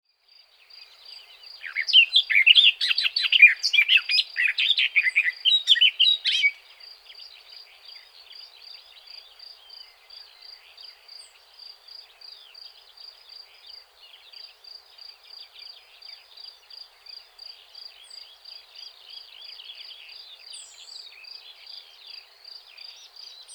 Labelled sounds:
Barred Warbler (Curruca nisoria)
- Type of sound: song
- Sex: male
- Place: Gmina Szreńsk (near Dobra Wola), Mława County, Masovian Voivodeship, Poland
- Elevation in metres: 120
- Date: 2014-06-02 10:00
- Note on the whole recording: Last phrase in flight. Habitat: willow bushes among the meadows